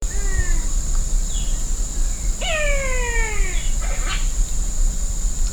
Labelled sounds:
Brahminy Kite (Haliastur indus)
- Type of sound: call
- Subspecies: flavirostris
- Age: adult
- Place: SW Asitaipa, Autonomous Region of Bougainville, Papua New Guinea
- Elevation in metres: 480
- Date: 2022-11-11 08:42